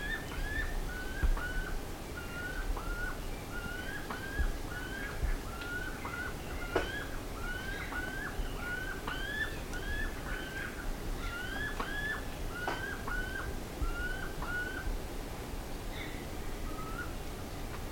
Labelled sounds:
Andean Guan (Penelope montagnii)
- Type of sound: call
- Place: PNN Chingaza, El Manzano - Mundo Nuevo, La Calera, Cundinamarca, Colombia
- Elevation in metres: 2930
- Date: 2003-11-25